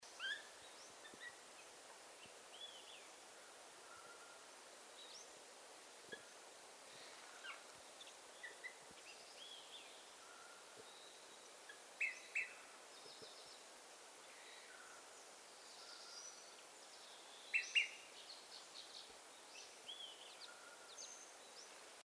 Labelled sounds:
Olive-sided Flycatcher (Contopus cooperi)
- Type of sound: call
- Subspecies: majorinus
- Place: La Corona Arriba, Sierra San Pedro Martir, Baja California, Mexico
- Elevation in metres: 2400
- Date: 2006-05-09